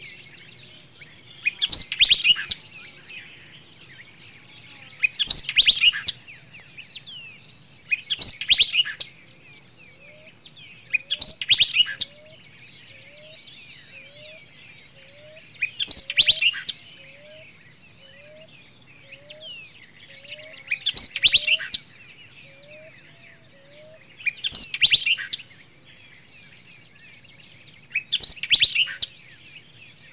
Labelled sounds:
White-eyed Vireo (Vireo griseus)
- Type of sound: song
- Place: Laguna Atascosa, TX, United States
- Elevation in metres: 0
- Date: 2000-06-11 08:00
- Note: ID certainty 100%. (Archiv. tape 105 side B track 30 seq. B)